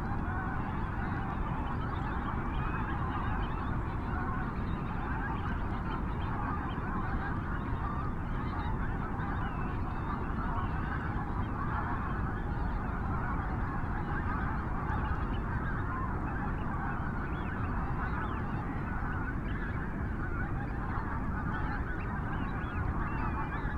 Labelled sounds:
Pink-footed Goose (Anser brachyrhynchus)